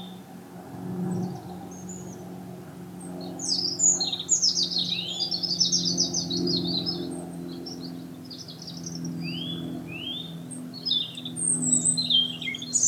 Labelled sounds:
European Robin (Erithacus rubecula)